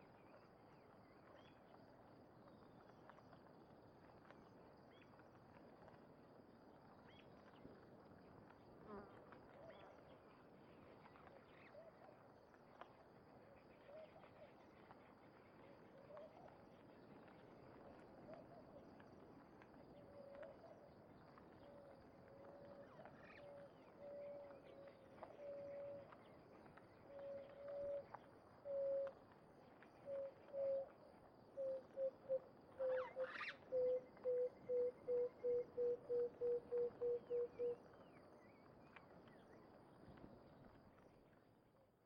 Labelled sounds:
Blue-spotted Wood Dove (Turtur afer)
- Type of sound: song